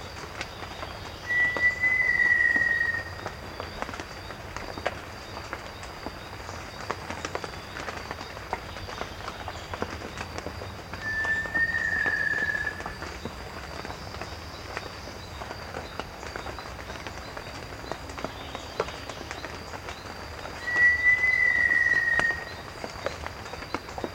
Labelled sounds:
Little Tinamou (Crypturellus soui)
- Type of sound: song